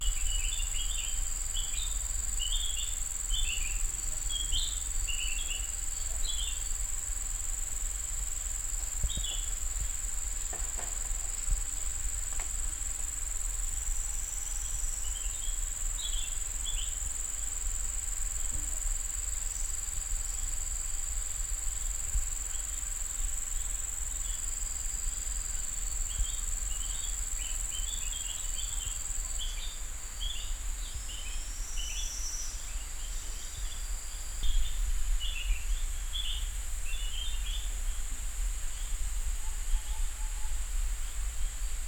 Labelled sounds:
Spectacled Bulbul (Ixodia erythropthalmos)
- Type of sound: song
- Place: Planted Forests Zone, Wildlife Buffer, Sarawak, Malaysia
- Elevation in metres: 91
- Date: 2011-03-31 07:00